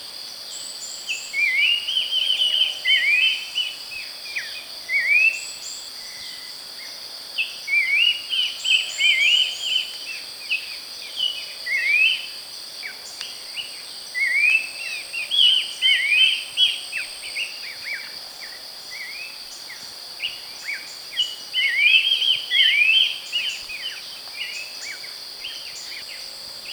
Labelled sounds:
Horsfield's Babbler (Malacocincla sepiaria)
- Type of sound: duet, song
- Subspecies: sepiaria
- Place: Carita, Pandeglang Regency, Banten, Indonesia
- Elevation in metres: 100
- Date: 1997-11-21 06:30
- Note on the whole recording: 3 or 4 birds together, in lowland secondary forest along track